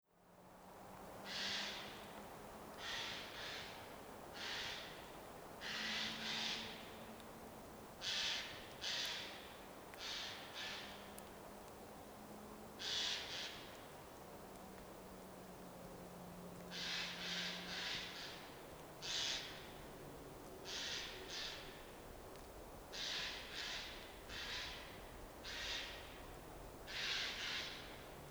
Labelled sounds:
Eurasian Jay (Garrulus glandarius)
- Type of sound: call
- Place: Naturpark Stromberg-Heuchelberg, Baden-Württemberg, Germany
- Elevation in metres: 440
- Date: 2015-11-21
- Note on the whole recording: Calls filtered through coniferous forest. Noon